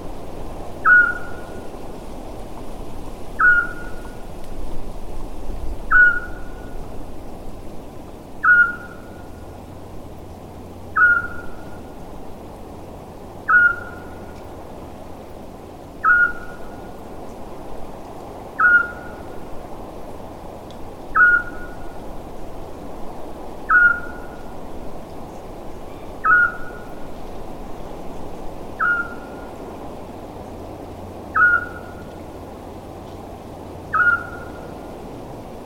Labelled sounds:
Eurasian Scops Owl (Otus scops)
- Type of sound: song